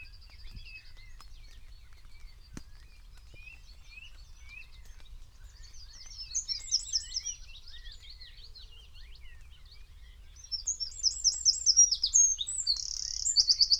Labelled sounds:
Eurasian Wren (Troglodytes troglodytes)
- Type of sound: song